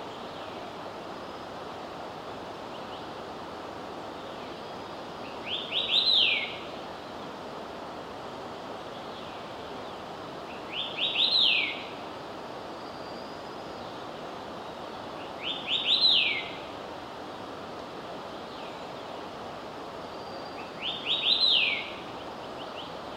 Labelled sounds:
White-eared Sibia (Heterophasia auricularis)
- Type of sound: song